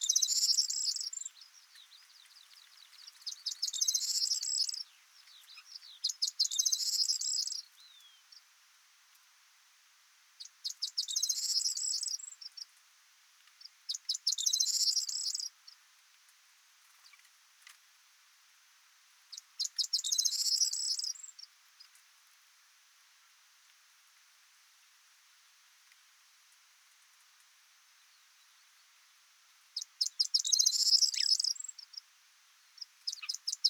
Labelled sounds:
Corn Bunting (Emberiza calandra)
- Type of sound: song